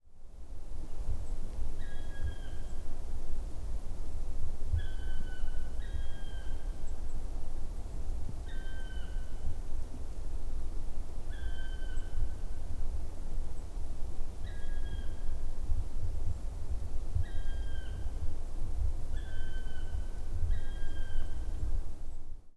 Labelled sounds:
Black Woodpecker (Dryocopus martius)
- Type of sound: call
- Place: Bludesch (near Schlins), Feldkirch District, Vorarlberg, Austria
- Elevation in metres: 600
- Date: 2023-01-18 09:00